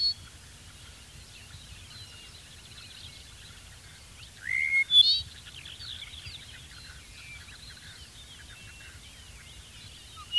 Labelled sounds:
Dupont's Lark (Chersophilus duponti)
- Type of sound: song